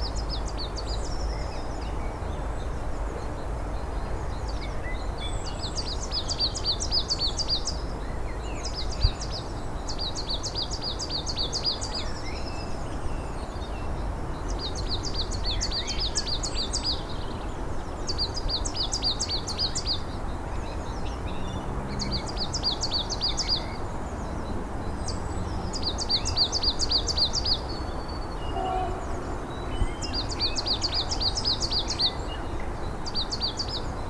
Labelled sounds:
Coal Tit (Periparus ater)
- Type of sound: song